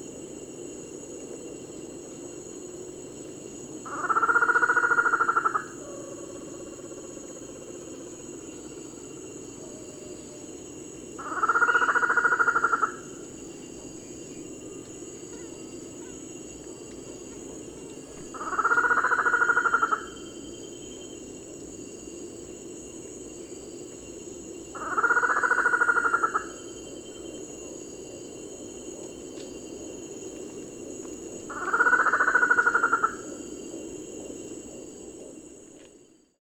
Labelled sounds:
Germain's Peacock-Pheasant (Polyplectron germaini)
- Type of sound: song